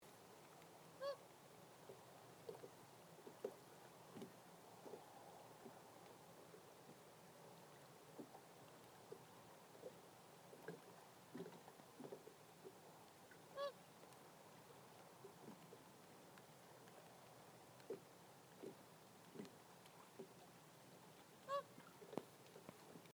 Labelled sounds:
Whooper Swan (Cygnus cygnus)
- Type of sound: call
- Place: Scalloway, Shetland Islands, Scotland, United Kingdom
- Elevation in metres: 20
- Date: 2019-12-13 09:30
- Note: Single bird calling whilst swimming on loch